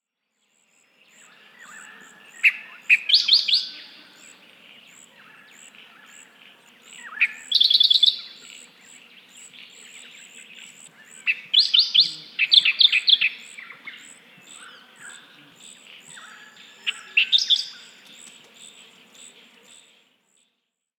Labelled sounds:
Australian Reed Warbler (Acrocephalus australis)
- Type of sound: song
- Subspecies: australis
- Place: Dunn's Swamp, Wollemi National Park, New South Wales, Australia
- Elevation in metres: 650
- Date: 2016-10-24 10:00
- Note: Gaps shortened between phrases